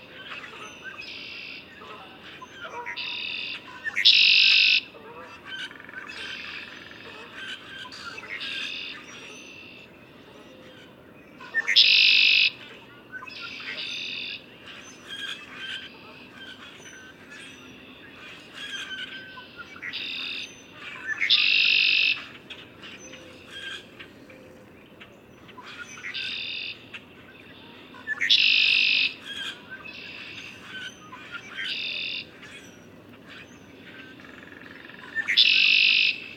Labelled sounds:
Red-winged Blackbird (Agelaius phoeniceus)
- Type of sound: call